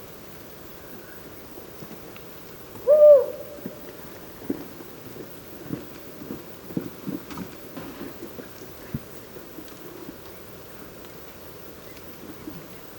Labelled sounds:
Tawny Owl (Strix aluco)
- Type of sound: call